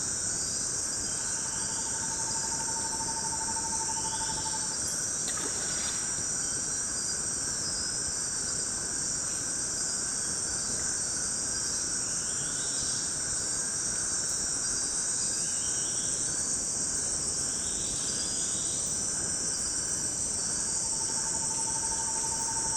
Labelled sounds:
Foothill Screech Owl (Megascops roraimae)
- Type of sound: song